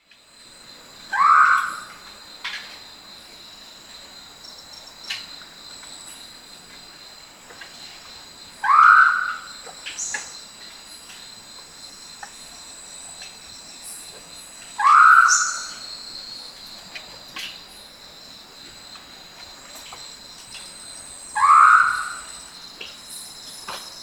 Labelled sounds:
Blyth's Frogmouth (Batrachostomus affinis)
- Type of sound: call
- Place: KM 16-18, Kaengkrachan NP, Thailand
- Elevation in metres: 380
- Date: 2016-04-21 04:30